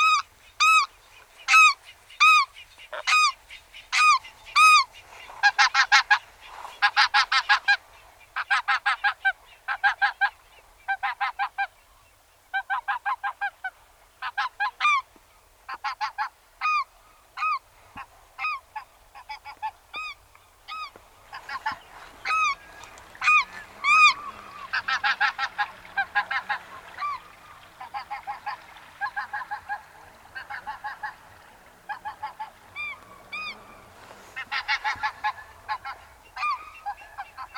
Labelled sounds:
Greater White-fronted Goose (Anser albifrons)
- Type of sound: call